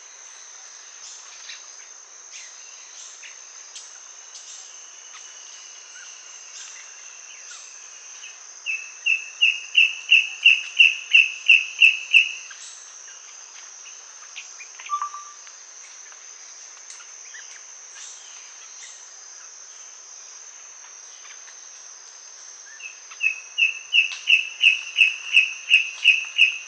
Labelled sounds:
Bamboo Antshrike (Cymbilaimus sanctaemariae)